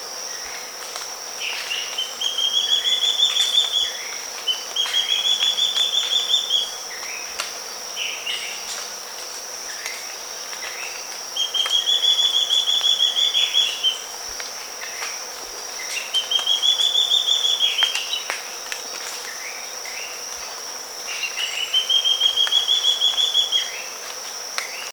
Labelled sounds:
Tiny Hawk (Accipiter superciliosus)
- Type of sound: song